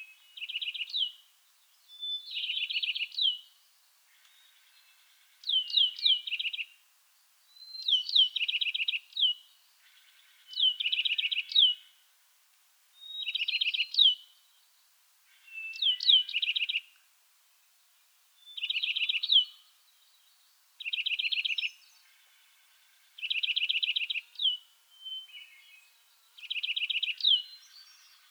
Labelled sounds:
Olive Warbler (Peucedramus taeniatus)
- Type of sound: dawn song